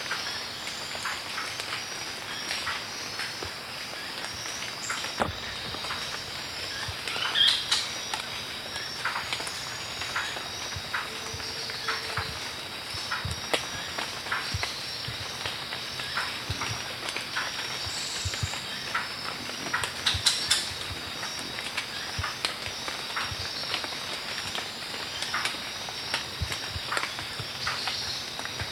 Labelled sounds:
Black-bellied Gnateater (Conopophaga melanogaster)
- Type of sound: call